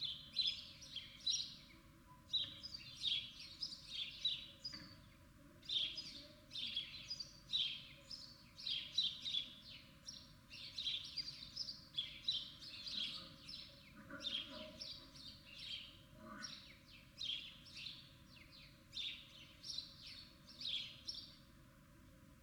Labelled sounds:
House Sparrow (Passer domesticus)